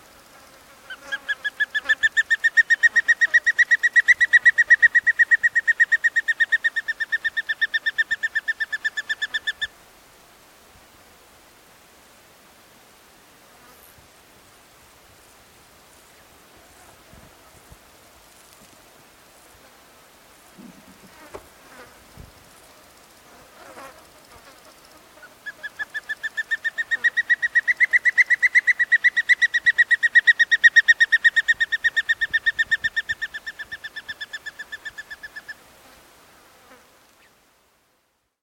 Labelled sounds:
Pale Chanting Goshawk (Melierax canorus)
- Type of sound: call